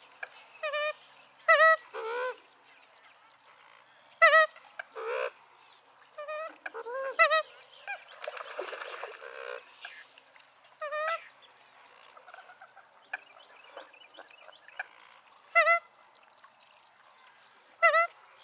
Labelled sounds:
American Coot (Fulica americana)
- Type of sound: call